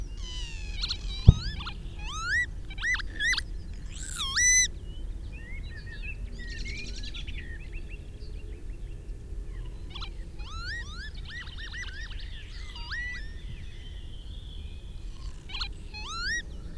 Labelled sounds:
Northern Lapwing (Vanellus vanellus)
- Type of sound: flight call, song
- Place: Ryedale District (near West Lutton), North Yorkshire, England, United Kingdom
- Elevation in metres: 110
- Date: 2011-04-11 09:16
- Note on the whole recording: Lapwing song ... not filtered ... parabolic ... bird scarers